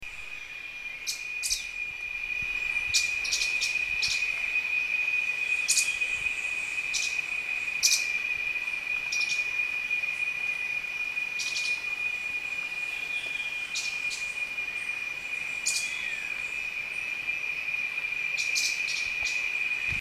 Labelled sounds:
Spot-winged Antbird (Myrmelastes leucostigma)
- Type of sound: call
- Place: Quebrada Mishquiyacu, Moyobamba, San Martin, Peru
- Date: 2011-09-17